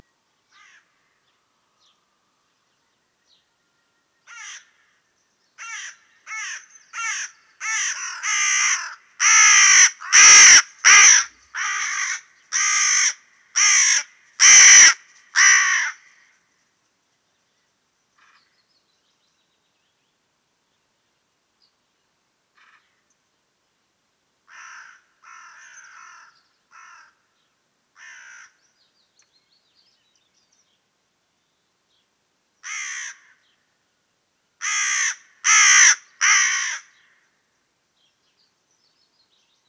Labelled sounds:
Carrion Crow (Corvus corone)
- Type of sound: alarm call, call
- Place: Saint-Pierre, Jura, Bourgogne-Franche-Comté, France
- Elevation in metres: 850
- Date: 2021-04-23 07:00